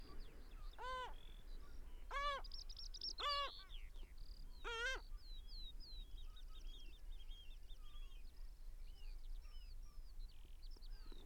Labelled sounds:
Lesser Black-backed Gull (Larus fuscus)
- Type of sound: flight call
- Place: Marloes and St. Brides, Pembrokeshire, Wales, United Kingdom
- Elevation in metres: 40
- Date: 2016-05-16 19:34